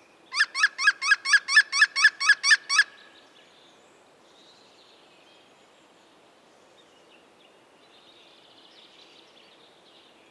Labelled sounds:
European Green Woodpecker (Picus viridis)
- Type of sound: song